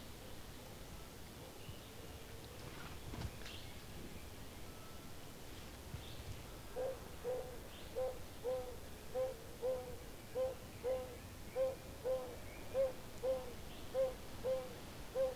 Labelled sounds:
Narina Trogon (Apaloderma narina)